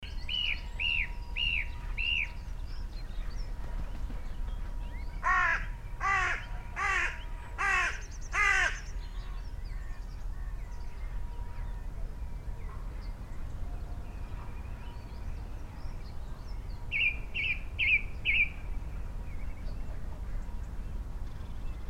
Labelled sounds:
Carrion Crow (Corvus corone)
- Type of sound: flight call
- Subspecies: corone
- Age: adult
- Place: Ryedale District, (near Helperthorpe), North Yorkshire, England, United Kingdom
- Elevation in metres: 80
- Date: 2020-03-17 06:24
- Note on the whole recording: Carrion crow call ... Brady mics XLR in a SASS to Zoom H5 ... not filtered ... background noise ... taken from extended recording